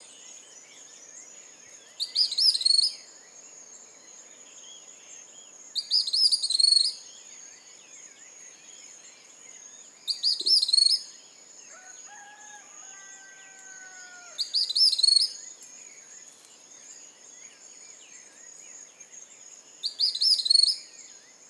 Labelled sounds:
Grey Kingbird (Tyrannus dominicensis)
- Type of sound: call
- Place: near Arnos Vale, Western Tobago, Trinidad & Tobago
- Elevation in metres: 30
- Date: 2013-05-06 04:30